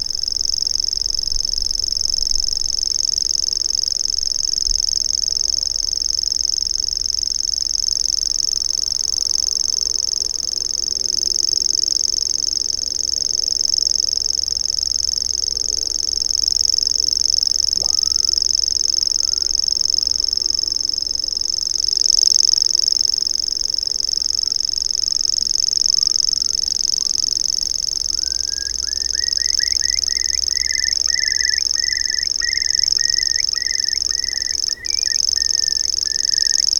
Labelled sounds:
Common Grasshopper Warbler (Locustella naevia)
- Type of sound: song